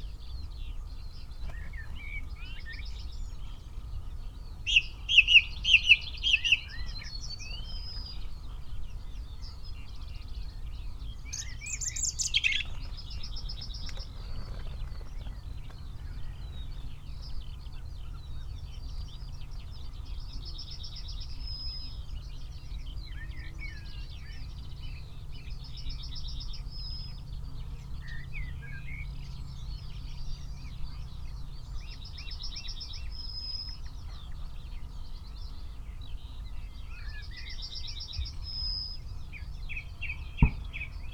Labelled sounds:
Song Thrush (Turdus philomelos)
- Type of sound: song